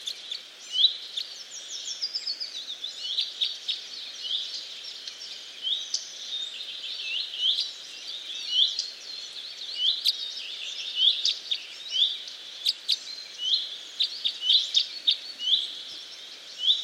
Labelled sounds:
Parrot Crossbill (Loxia pytyopsittacus)
- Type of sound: call
- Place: Dividal, Målselv, Troms, Norway
- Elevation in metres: 420
- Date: 2013-06-21 07:30